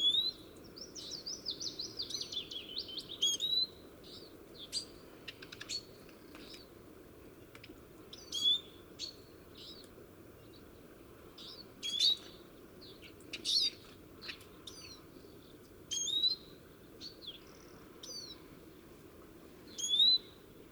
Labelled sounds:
Eurasian Siskin (Spinus spinus)